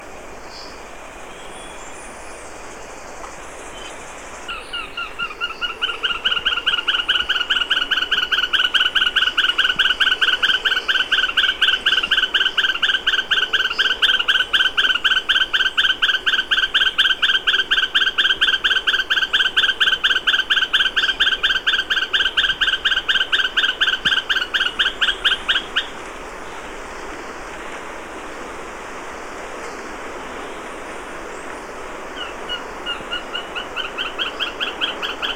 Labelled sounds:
Merida Tapaculo (Scytalopus meridanus)
- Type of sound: song
- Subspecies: fuscicauda
- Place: Yacambu NP, Lara, Venezuela
- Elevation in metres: 1300
- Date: 1997-03-08 07:00
- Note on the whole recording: ID certainty 100%. (Archiv. tape 54 side A track 9 seq. A)